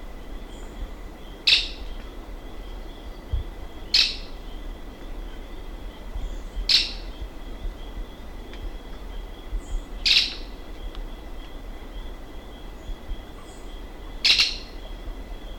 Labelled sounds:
Streak-capped Treehunter (Thripadectes virgaticeps)